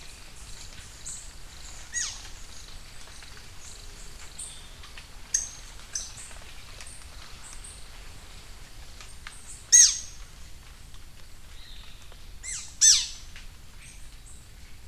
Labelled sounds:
Black-throated Grosbeak (Saltator fuliginosus)
- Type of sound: call